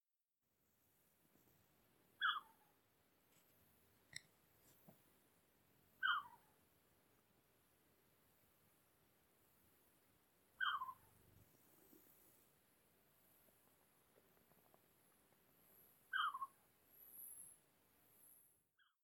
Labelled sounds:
Little Owl (Athene noctua)
- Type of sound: call
- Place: Saint-Arailles, Gers, Occitanie, France
- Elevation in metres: 170
- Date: 2020-07-26 22:00
- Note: Weird call. Athene Noctua? Merci